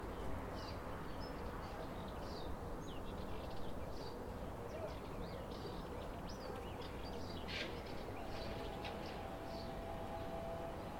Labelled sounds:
Sardinian Warbler (Curruca melanocephala)
- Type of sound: call, subsong
- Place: Tarragonès (near Cambrils), Tarragona, Catalunya, Spain
- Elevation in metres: 30
- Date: 2020-06-13 08:30